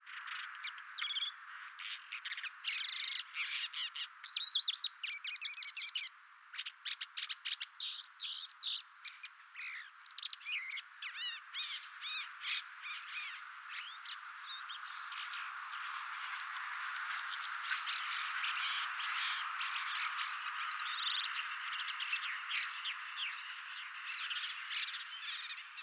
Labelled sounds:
White-banded Mockingbird (Mimus triurus)
- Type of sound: call, song
- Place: Tobalaba con La Cañada, Chile
- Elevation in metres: 650
- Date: 2016-08-12 09:00
- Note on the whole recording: The bird was listened singing on the top of a tree, without any use of pitching or playback. The day before, was reported on the place and the local people talk us that the "coloured chilean tenca" was in the place since two months ago. The relation with other local birds is smooth, without any aggression with species like Austral thrush, chilean mockingbirds, rufous-tailed plantcutter, monk parakeet or house wren